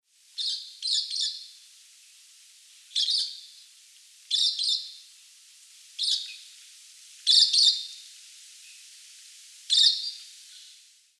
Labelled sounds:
Rusty-faced Parrot (Hapalopsittaca amazonina)
- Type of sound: call
- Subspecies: velezi
- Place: Filo de Cholo (Finca La Rivera), Roncesvalles, Tolima, Colombia
- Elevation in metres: 2885
- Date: 2000-01-06